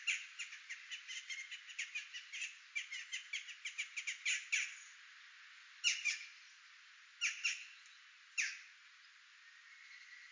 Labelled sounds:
Western Jackdaw (Coloeus monedula)